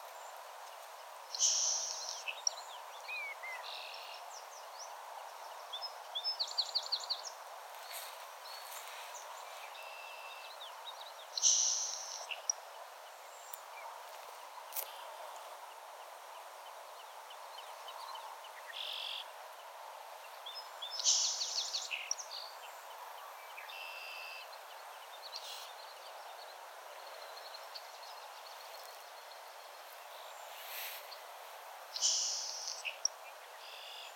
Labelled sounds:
Nelson's Sparrow (Ammospiza nelsoni)
- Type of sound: song
- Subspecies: subvirgatus
- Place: Scarborough Marsh, Cumberland Co., Maine, United States
- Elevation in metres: 0
- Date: 2019-06-29 15:30